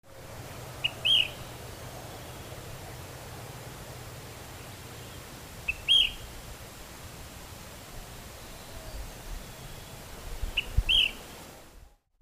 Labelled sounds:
Ash-throated Flycatcher (Myiarchus cinerascens)
- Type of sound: call
- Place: Neals Lodges, Concan, TX, United States